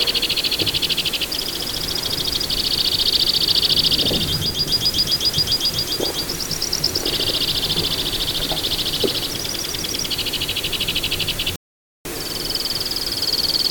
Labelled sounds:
Two-barred Crossbill (Loxia leucoptera)
- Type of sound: song
- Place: Farwell Road, Stop 2, (near Riske Creek), Cariboo, British Columbia, Canada
- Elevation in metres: 1000
- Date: 2019-03-31 12:24
- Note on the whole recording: White-winged crossbill songs recorded at the edge of an open area with extensive stands of Douglas-firs. Equipment: Sony PCM-M10, Sennheiser ME62, and a Telinga 22 inch parabola hand-held